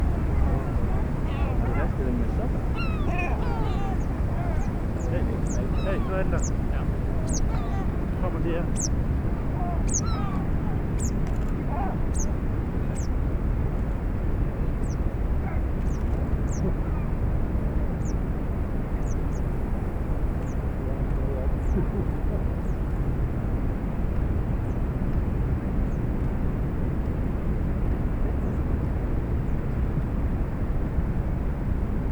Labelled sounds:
Eastern Yellow Wagtail (Motacilla tschutschensis)
- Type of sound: flight call
- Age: juvenile
- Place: Skagen: Grenen, Sandormen-Track (Nordjylland, Denmark), Denmark
- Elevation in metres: 0
- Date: 2023-09-28 13:00